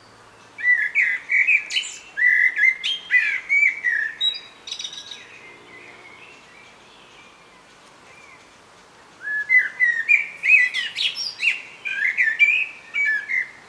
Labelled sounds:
Common Blackbird (Turdus merula)
- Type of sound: song